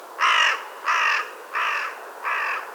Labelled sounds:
Carrion Crow (Corvus corone)
- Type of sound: call
- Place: Baikal Ringing Station, Tankhoy, Irkutsk, Russian Federation
- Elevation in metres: 440
- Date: 2018-05-28